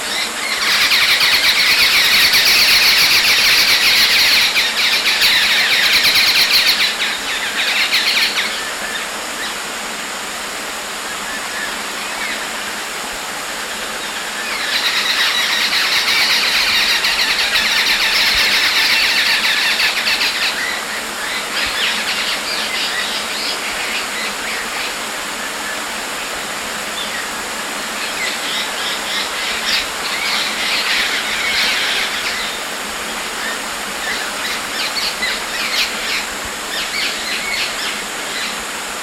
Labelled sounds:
Ashy-headed Laughingthrush (Argya cinereifrons)
- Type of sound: call
- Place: Martin's Lodge area, Sri Lanka
- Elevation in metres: 440
- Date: 2007-03-08 09:45
- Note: More than 10 birds in forested gully along stream. A few 100m below the old entrance gate